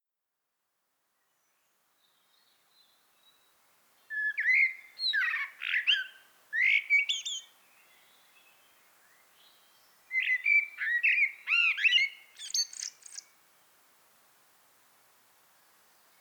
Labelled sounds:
Common Blackbird (Turdus merula)
- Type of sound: song
- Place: Essen-Werden, Ruhrgebiet, Nordrhein-Westfalen, Germany
- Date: 2018-03-10 05:17